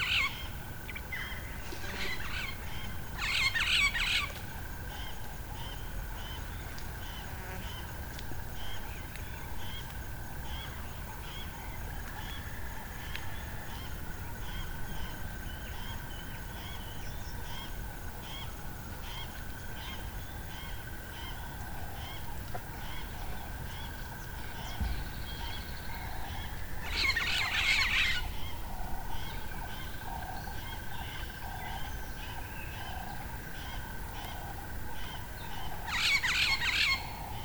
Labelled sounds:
Meves's Starling (Lamprotornis mevesii)
- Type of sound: call